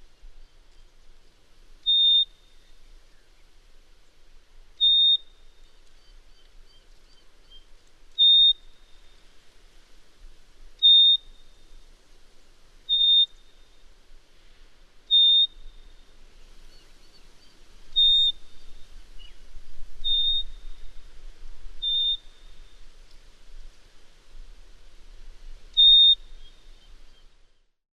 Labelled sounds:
Black Honeyeater (Sugomel niger)
- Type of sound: call